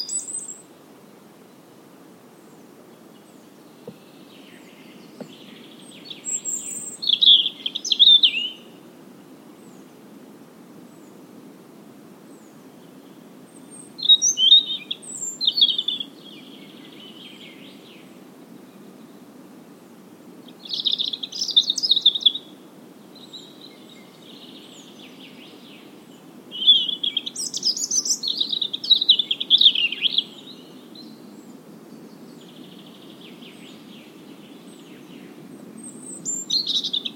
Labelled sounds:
European Robin (Erithacus rubecula)
- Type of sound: song